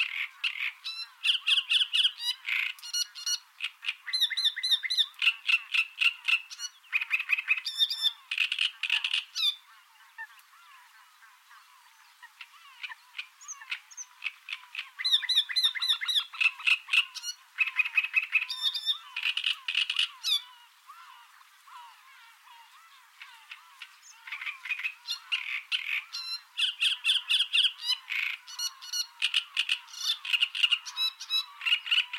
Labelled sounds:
Great Reed Warbler (Acrocephalus arundinaceus)
- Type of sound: song